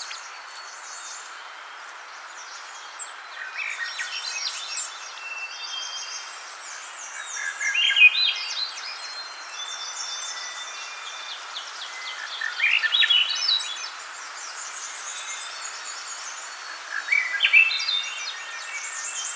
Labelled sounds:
Swainson's Thrush (Catharus ustulatus)
- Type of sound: song